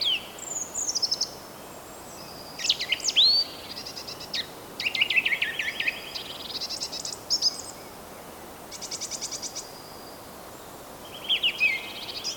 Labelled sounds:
Song Thrush (Turdus philomelos)
- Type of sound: song